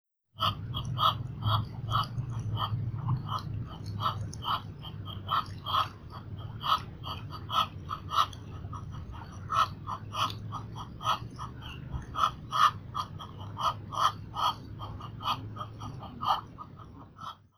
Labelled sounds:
Egyptian Goose (Alopochen aegyptiaca)
- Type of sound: call
- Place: Valeggio sul Mincio, Verona, Veneto, Italy
- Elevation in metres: 60
- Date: 2019-02-24 14:30